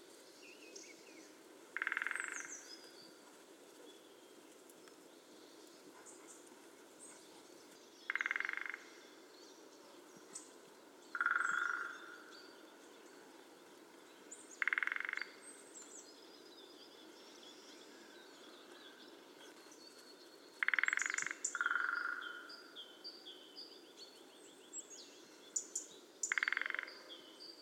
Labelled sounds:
Great Spotted Woodpecker (Dendrocopos major)
- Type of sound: drumming